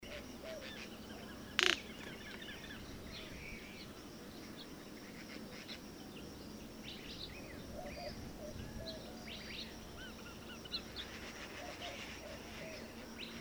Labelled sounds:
Greater Roadrunner (Geococcyx californianus)
- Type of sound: bill rattle
- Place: Rodeo, Hidalgo County, New Mexico, United States
- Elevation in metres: 1200
- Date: 2014-07-20 07:27
- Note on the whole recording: first recording of long recording divided into two, with a third afterward; Initially thrumming while walking on the ground, moving along but not always in view; about 2:20 the recording improves as it moved up into a mulberry tree, working its way up with rattles to 6-8m up; around 11:20 went down to the ground, back up in the tree after 13:30 and worked its way from about 6 to 10m up, still rattling; both times in the tree, it preened regularly between rattles; recording quality varies with vehicles on distant highway; a couple over-recorded early on; divided for XC at 9:40 mark, so above times need to be adjusted to about 1:40 and 3:50; about 60 rattles, a couple in the early part over-recorded